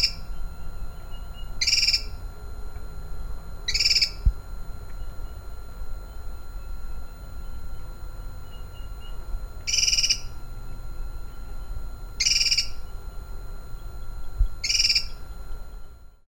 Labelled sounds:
Brown-rumped Tapaculo (Scytalopus latebricola)
- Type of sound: Call